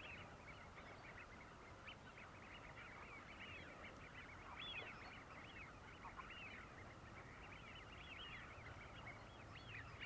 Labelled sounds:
Eurasian Wigeon (Mareca penelope)
- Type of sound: call